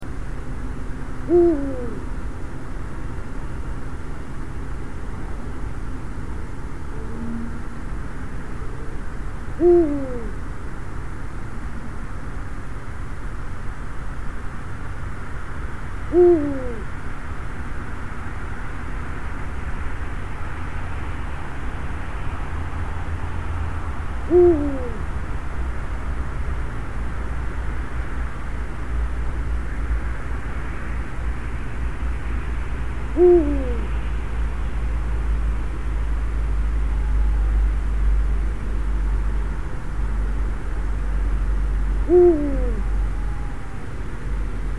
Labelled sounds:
Eurasian Eagle-Owl (Bubo bubo)
- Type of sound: song
- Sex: male
- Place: Flüh, Dorneck, Solothurn, Switzerland
- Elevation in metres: 420
- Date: 2016-12-12 06:30
- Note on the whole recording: No file editing at all. A simple excerpt from a much larger file as well as a transformation from Wave to MP3. Recorded with Wildlife Acoustics SM3